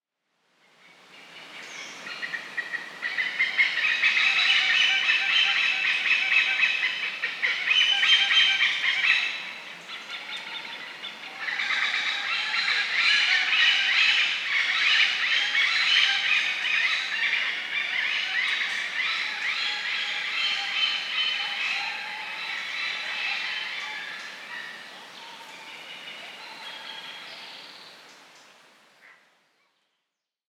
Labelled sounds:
Oriental Pied Hornbill (Anthracoceros albirostris)
- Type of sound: call
- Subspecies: albirostris
- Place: Phu Khieo Wildlife Sanctuary, Thailand
- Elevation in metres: 850
- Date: 2017-12-06 08:00